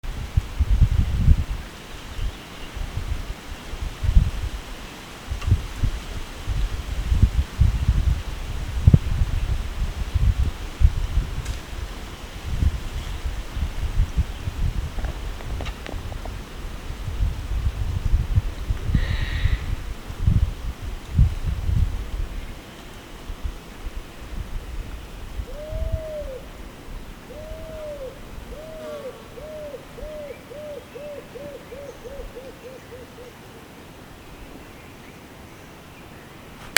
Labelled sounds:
White-capped Fruit Dove (Ptilinopus dupetithouarsii)
- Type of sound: song
- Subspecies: viridior
- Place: Hatiheu, Nukuhiva, Marqesas Is., French Polynesia, France
- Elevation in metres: 100
- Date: 2011-02-08 16:00